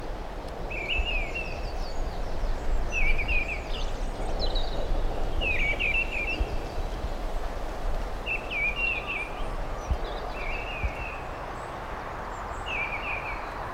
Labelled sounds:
Mistle Thrush (Turdus viscivorus)
- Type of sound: song
- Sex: male
- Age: adult
- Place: Lympne, Kent, England, United Kingdom
- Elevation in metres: 100
- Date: 2022-04-28 08:30